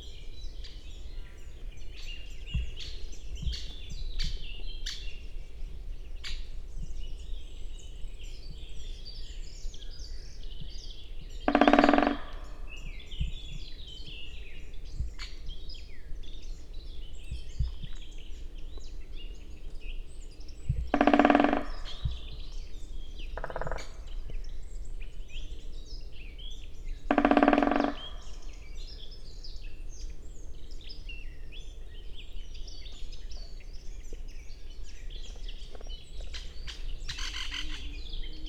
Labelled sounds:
Great Spotted Woodpecker (Dendrocopos major)